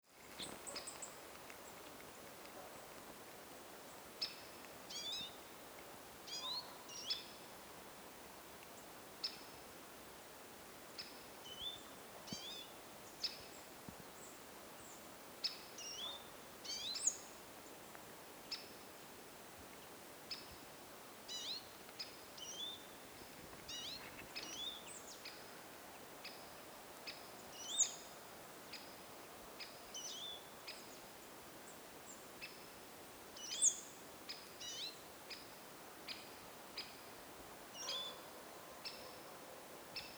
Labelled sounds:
Lesser Redpoll (Acanthis cabaret)
- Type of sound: call, flight call
- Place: Naturpark Stromberg-Heuchelberg, Baden-Württemberg, Germany
- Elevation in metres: 360
- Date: 2015-12-02
- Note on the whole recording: Two birds (seen but not identified visually) in flight (a single flight call right at beginning of recording), then perched on top of tall deciduous tree (social calls), finally take off with a series of flight calls. From behind alarm calls of Great Spotted Woodpecker, and the piercing calls of an unseen Hawfinch. Late afternoon in mixed forest